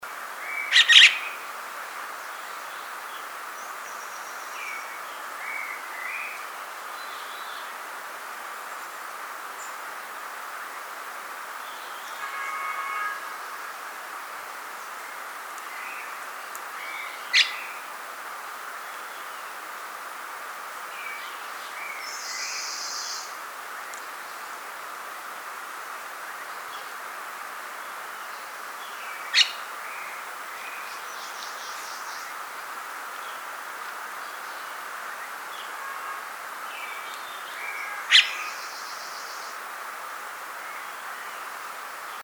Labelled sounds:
Daurian Starling (Agropsar sturninus)
- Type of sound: call
- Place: Wu Yi-Peng, Sichuan, China
- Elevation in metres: 2550
- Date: 2006-04-26 09:00